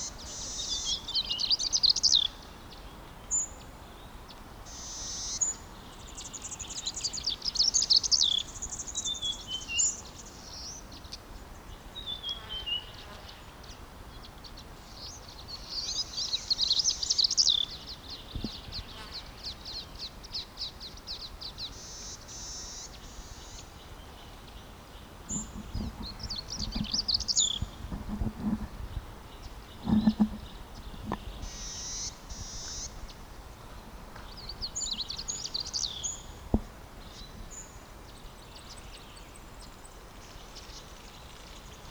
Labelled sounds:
Cape Grassbird (Sphenoeacus afer)
- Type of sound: call